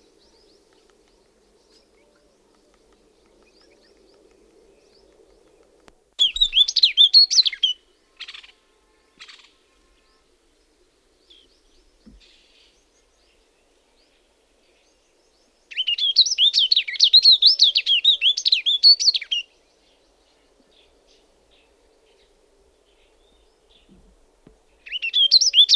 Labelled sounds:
Rufous-vented Grass Babbler (Laticilla burnesii)
- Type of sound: song